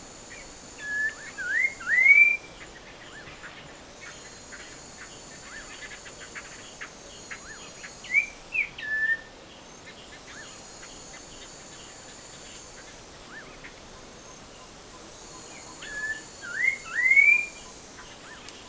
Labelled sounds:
Tanzanian Illadopsis (Illadopsis distans)
- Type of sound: call, song
- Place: Pugu Hills Nature Forest, Tanzania
- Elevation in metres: 216
- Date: 2021-04-26 09:34